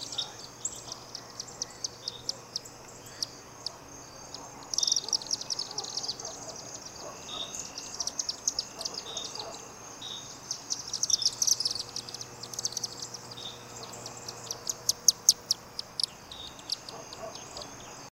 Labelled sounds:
Chimney Swift (Chaetura pelagica)
- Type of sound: call